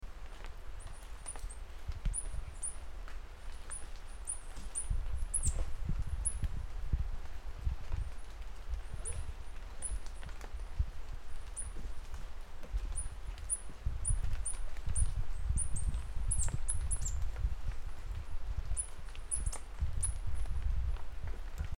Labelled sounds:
Blue-and-black Tanager (Tangara vassorii)
- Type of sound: song
- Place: Jardin, Antioquia, Colombia
- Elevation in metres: 2900
- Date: 2008-02-09 08:50
- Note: A small flock, almost always not with mixed-flocks?